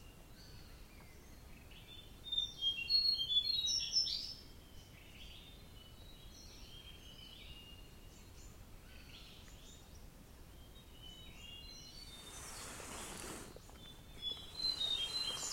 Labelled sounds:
Lesser Shortwing (Brachypteryx leucophris)
- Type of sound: song
- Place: Weizeho, Phek, Nagaland, India
- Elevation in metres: 1400
- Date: 2016-05-25 05:36